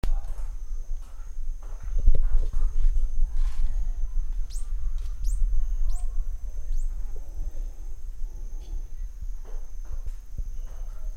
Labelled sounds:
Rufous-breasted Hermit (Glaucis hirsutus)
- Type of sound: flight call
- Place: Presidente Figueiredo, Amazonas, Brazil
- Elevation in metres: 40
- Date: 2010-09-30 09:30